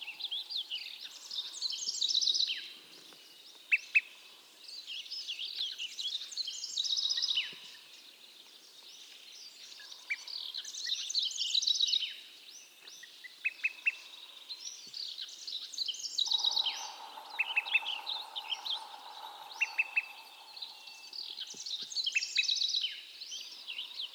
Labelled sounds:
Olive-sided Flycatcher (Contopus cooperi)